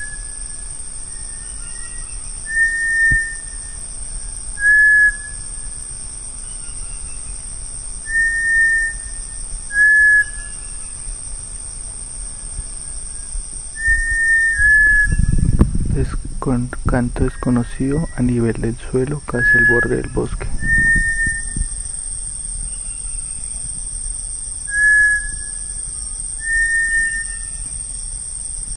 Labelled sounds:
Cinereous Tinamou (Crypturellus cinereus)
- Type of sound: song